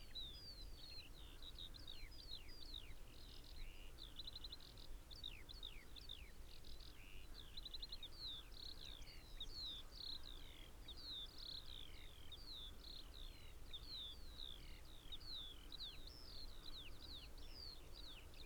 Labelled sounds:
Eurasian Skylark (Alauda arvensis)
- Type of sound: song